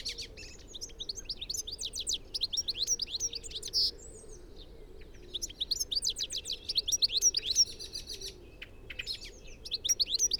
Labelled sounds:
European Goldfinch (Carduelis carduelis)
- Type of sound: song
- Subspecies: carduelis
- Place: Ryedale District (near Helperthorpe), North Yorkshire, England, United Kingdom
- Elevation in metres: 80
- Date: 2021-06-05 05:19